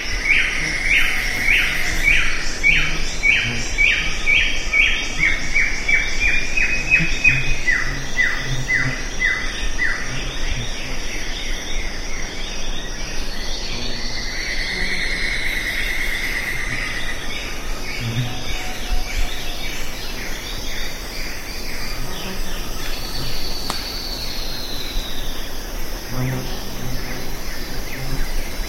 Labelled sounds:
Olive Tanager (Chlorothraupis frenata)
- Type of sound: dawn song